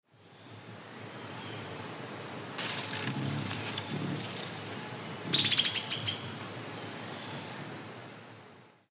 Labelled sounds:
Bronze-tailed Plumeleteer (Chalybura urochrysia)
- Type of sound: call
- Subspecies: urochrysia
- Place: Esmeraldas: Playa de Oro, village and vicinity, Río Santiago, Ecuador
- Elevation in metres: 130
- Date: 1997-06-10